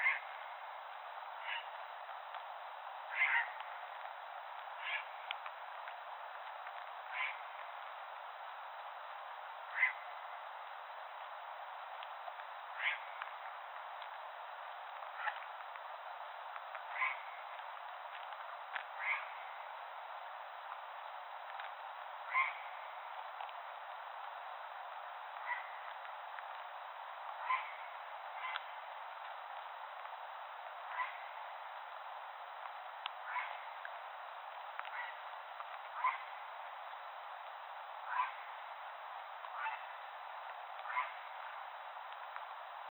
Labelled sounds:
Grey Heron (Ardea cinerea)
- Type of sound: flight call